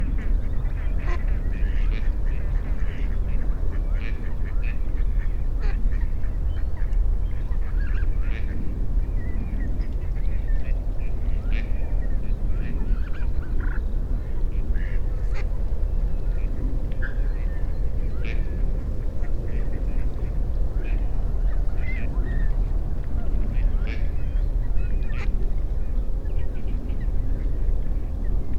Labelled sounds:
Gadwall (Mareca strepera)
- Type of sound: call, nocturnal flight call
- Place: Brading Marsh, Old St Helens Station (near Bembridge), Isle of Wight, England, United Kingdom
- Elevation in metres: 0
- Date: 2022-05-16 22:40